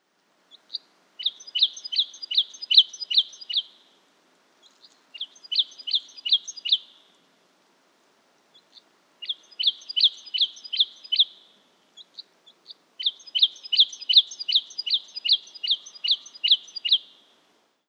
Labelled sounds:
Red Crossbill (Loxia curvirostra)
- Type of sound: song
- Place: Åsmyran, Umeå, Västerbottens län, Sweden
- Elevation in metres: 50
- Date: 2022-01-16 08:00